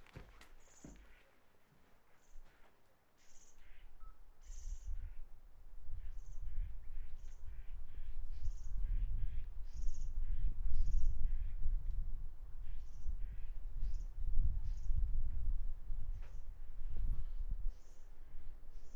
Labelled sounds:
Elliot's Laughingthrush (Trochalopteron elliotii)
- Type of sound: call
- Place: Shangrila Alpine Botanical Garden, Diqing, Yunnan, China
- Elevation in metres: 3300
- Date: 2023-05-05 10:00